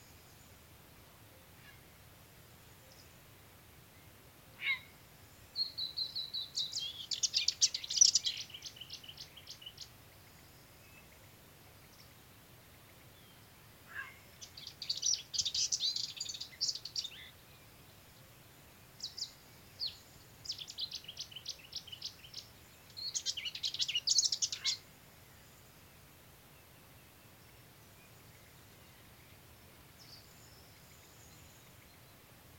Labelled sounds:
Subalpine Warbler (Sylvia cantillans)
- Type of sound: song